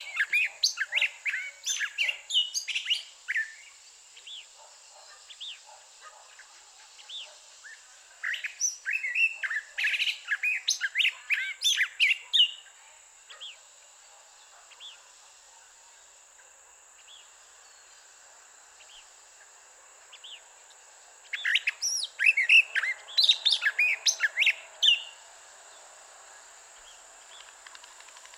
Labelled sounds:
Curve-billed Thrasher (Toxostoma curvirostre)
- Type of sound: song
- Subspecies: curvirostre
- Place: Oaxaca, San Augustin Etla, terreno de Golf, Mexico
- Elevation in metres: 1700
- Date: 2020-03-23 19:00
- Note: Wildtronics mono amplified, TAscam Dr 05 Audacity normalized -10db, aufilter